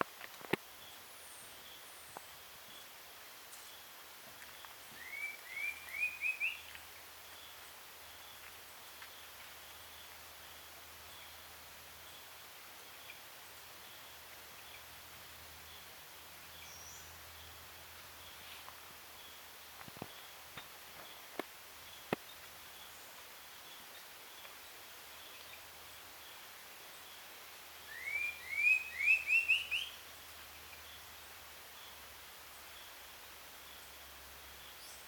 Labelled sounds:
Red-billed Scythebill (Campylorhamphus trochilirostris)
- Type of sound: call
- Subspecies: major
- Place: Serra de Baturité, Ceará, Brazil
- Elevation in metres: 800
- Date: 2022-03-17 09:00